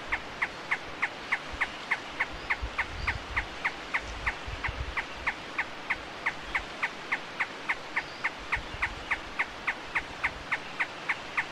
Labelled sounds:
Rufous-vented Tapaculo (Scytalopus femoralis)
- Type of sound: song